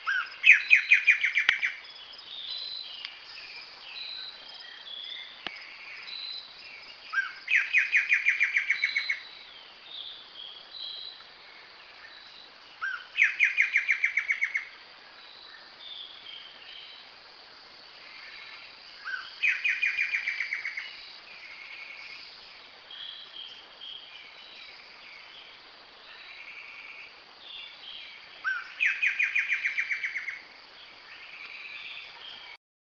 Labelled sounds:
Blackish Antbird (Cercomacroides nigrescens)
- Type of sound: song